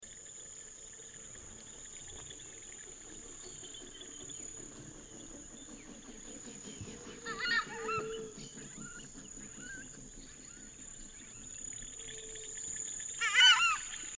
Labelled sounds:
Muscovy Duck (Cairina moschata)
- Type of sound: wingbeats
- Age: adult
- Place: Barba Azul Nature Reserve, Beni, Bolivia
- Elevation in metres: 150
- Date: 2021-11-16 07:43
- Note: one bird in flight, audible wingbeats only